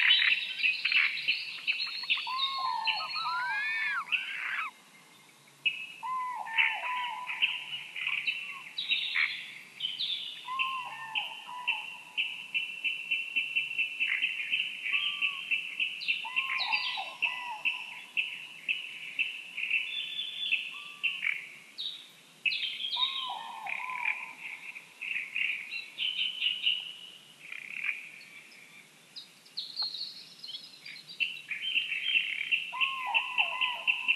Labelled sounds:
Water Rail (Rallus aquaticus)
- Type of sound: song